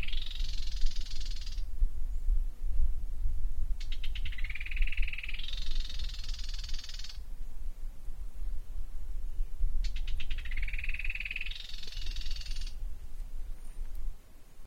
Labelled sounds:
Trilling Gnatwren (Ramphocaenus melanurus)
- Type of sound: Song